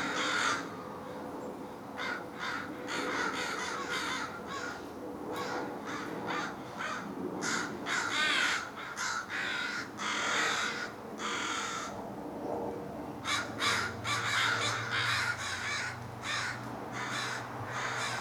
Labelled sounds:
American Crow (Corvus brachyrhynchos)
- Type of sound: call